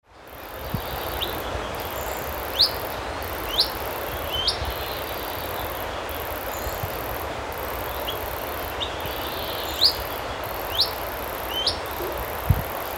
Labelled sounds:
Yellow-olive Flatbill (Tolmomyias sulphurescens)
- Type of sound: song
- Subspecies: pallescens
- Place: Salta: Aguas Calientes, Reserva Nacional Pizarro, Argentina
- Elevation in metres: 550
- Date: 2019-10-19